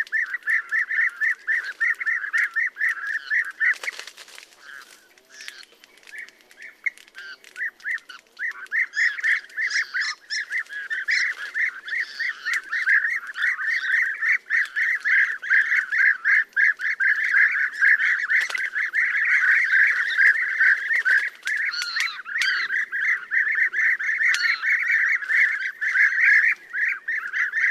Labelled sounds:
European Bee-eater (Merops apiaster)
- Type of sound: nocturnal flight call